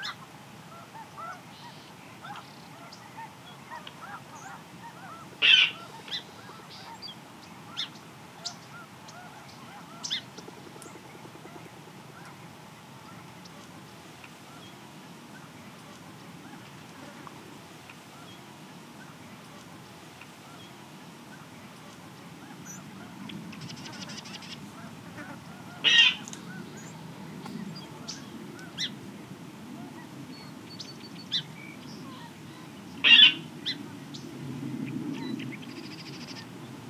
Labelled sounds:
Virginia Rail (Rallus limicola)
- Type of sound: call